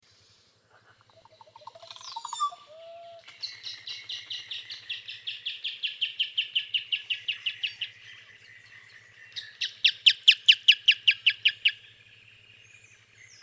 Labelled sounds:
Crested Oropendola (Psarocolius decumanus)
- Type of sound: call, song
- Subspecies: maculosus
- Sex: male
- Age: adult
- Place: Barba Azul Nature Reserve, Beni, Bolivia
- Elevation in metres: 150
- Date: 2021-11-15 15:16
- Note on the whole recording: display vocalizations and wing rustles; interval shortened at 1:13 for another display, same area, not necessarily the same bird